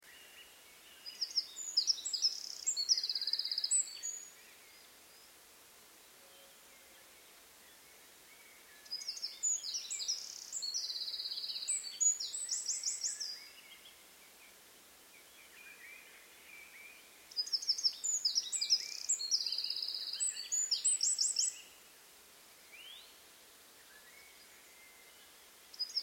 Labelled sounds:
Eurasian Wren (Troglodytes troglodytes)
- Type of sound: song
- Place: Dwingelderveld, Drenthe, Netherlands
- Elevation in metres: 5
- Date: 2009-03-23